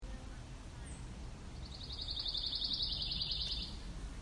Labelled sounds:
Pine Warbler (Setophaga pinus)
- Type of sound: song
- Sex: male
- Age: adult
- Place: Lincoln, Middlesex County, Massachusetts, United States
- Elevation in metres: 60
- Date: 2019-07-06 15:30